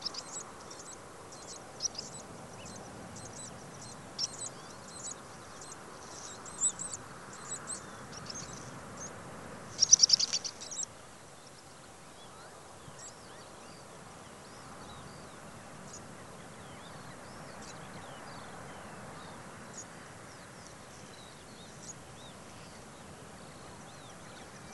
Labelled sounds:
Meadow Pipit (Anthus pratensis)
- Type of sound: begging call